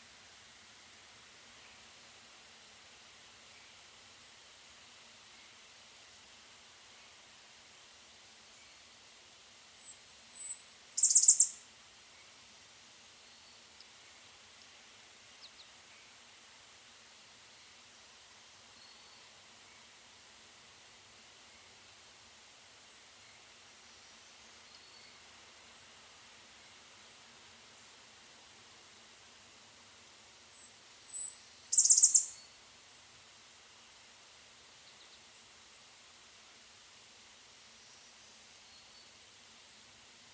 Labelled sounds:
Blackburnian Warbler (Setophaga fusca)
- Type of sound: song